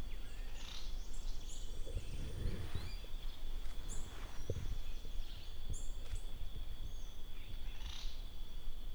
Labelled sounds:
Slaty Elaenia (Elaenia strepera)
- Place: Santa Rufina, La Caldera, Salta, Argentina
- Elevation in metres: 1500
- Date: 2022-12-23 09:00